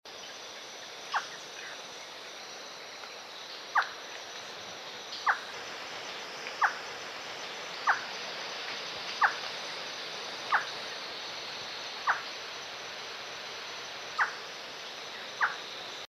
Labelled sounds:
White-shouldered Antshrike (Thamnophilus aethiops)
- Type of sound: call
- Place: Estação Ecológica de Murici, Murici, Alagoas, Brazil
- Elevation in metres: 550
- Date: 2019-02-25 15:01
- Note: DCB 755-6c